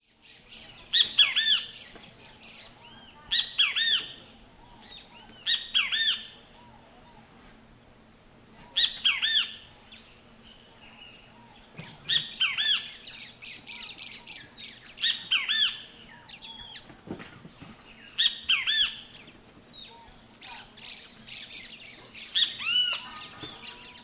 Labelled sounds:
Great Kiskadee (Pitangus sulphuratus)
- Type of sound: call
- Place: La Ensenada, Costa Rica
- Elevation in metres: 10
- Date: 2015-07-18 11:30
- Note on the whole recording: Calling repeatedly close by to Lodge. Not seen